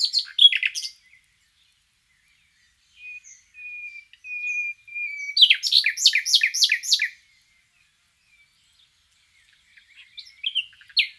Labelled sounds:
Common Nightingale (Luscinia megarhynchos)
- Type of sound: song